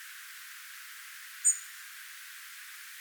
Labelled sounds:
European Robin (Erithacus rubecula)
- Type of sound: flight call
- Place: Amersfoort, Amersfoort, Utrecht, Netherlands
- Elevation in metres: 10
- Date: 2017-09-27 23:55